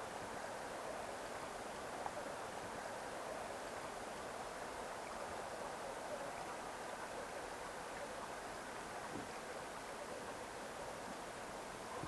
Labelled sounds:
Black Grouse (Lyrurus tetrix)